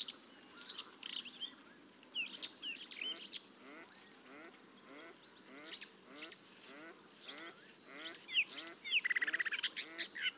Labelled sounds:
Paddyfield Warbler (Acrocephalus agricola)